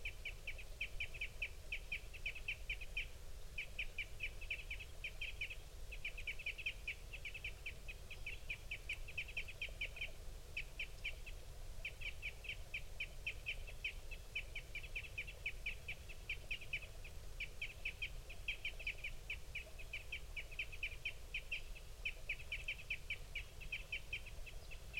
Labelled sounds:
Red Crossbill (Loxia curvirostra)